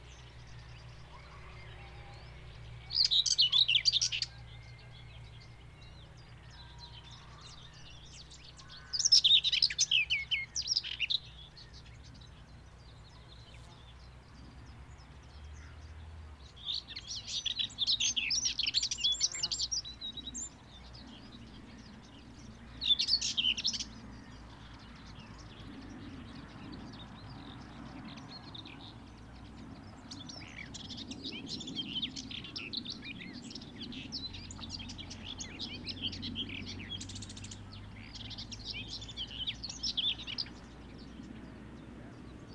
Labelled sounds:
Common Whitethroat (Curruca communis)
- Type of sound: song
- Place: Borough of Swale, Kent, England, United Kingdom
- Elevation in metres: 0
- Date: 2022-04-30 15:30